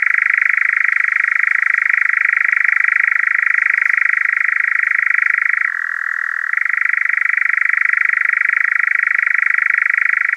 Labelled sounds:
European Nightjar (Caprimulgus europaeus)
- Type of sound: song